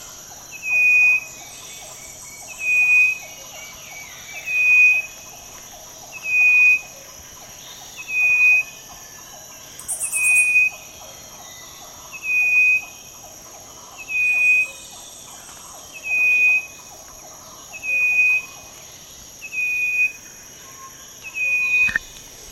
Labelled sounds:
Striped Wren-Babbler (Kenopia striata)
- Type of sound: song
- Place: Danum Valley Field Centre, Danum Valley, Sabah, Borneo, Malaysia
- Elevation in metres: 160
- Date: 2015-08-21 07:00